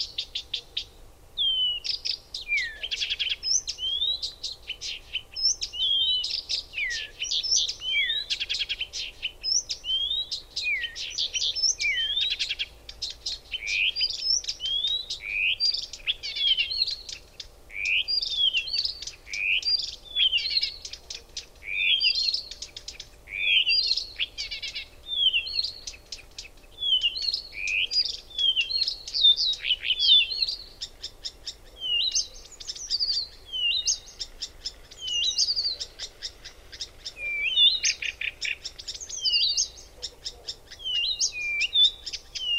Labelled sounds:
Blyth's Reed Warbler (Acrocephalus dumetorum)